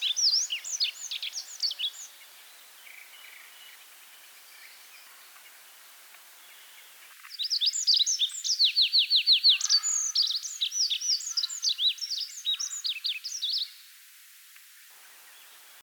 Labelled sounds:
Olive-backed Pipit (Anthus hodgsoni)
- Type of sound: song